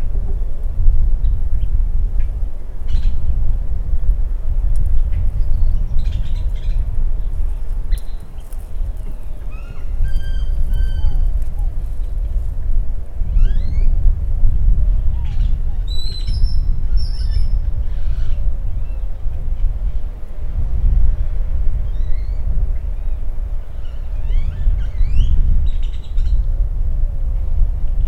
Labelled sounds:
Great-tailed Grackle (Quiscalus mexicanus)